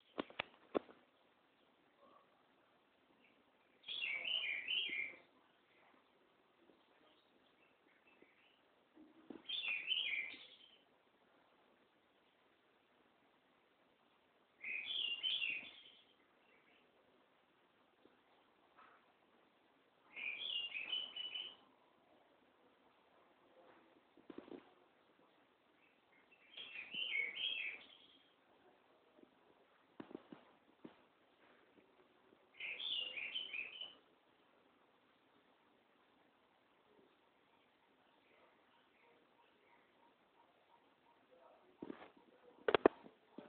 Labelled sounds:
Kurrichane Thrush (Turdus libonyana)
- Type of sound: song
- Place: Mbombela (near Nelspruit), Ehlanzeni, Mpumalanga, South Africa
- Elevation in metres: 750
- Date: 2013-10-01 13:30